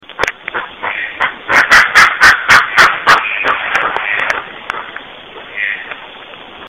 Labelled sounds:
Dusky-legged Guan (Penelope obscura)
- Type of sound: allarm calls
- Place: Terceira Vargem, Parque Nacional da Serra do Itajaí, Blumenau, Santa Catarina, Brazil
- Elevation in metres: 385
- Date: 2006-03-01